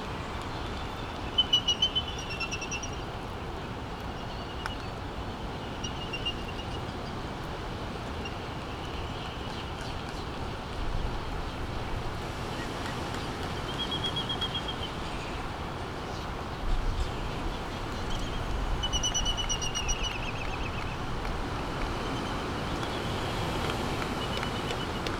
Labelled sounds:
Laysan Albatross (Phoebastria immutabilis)
- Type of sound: display